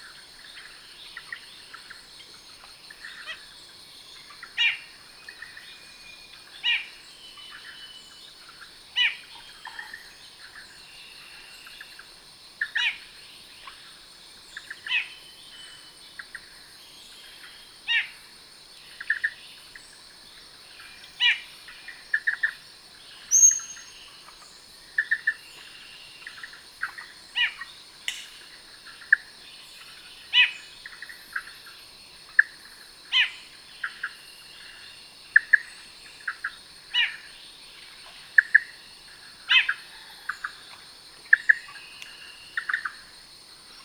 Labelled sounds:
White-eyed Thrush (Turdus jamaicensis)
- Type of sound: call